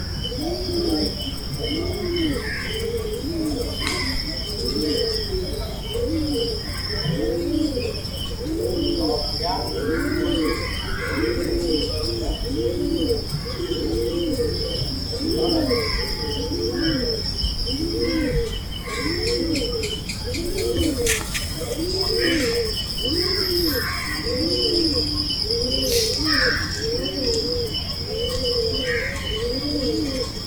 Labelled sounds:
Rock Dove (Columba livia)
- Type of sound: call
- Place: IIT Madras, Chennai, Tamil Nadu, India
- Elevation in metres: 10
- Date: 2015-10-22 06:00